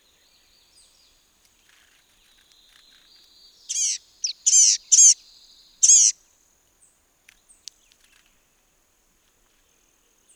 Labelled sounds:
Blue-grey Gnatcatcher (Polioptila caerulea)
- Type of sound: call